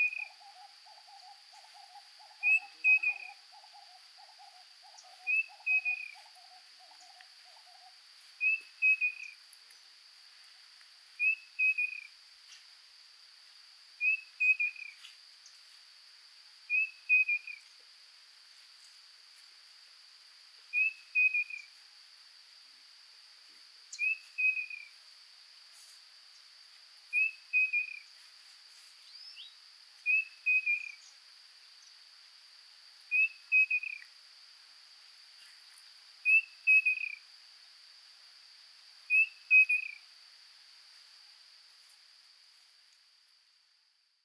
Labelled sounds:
Striped Kingfisher (Halcyon chelicuti)
- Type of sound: song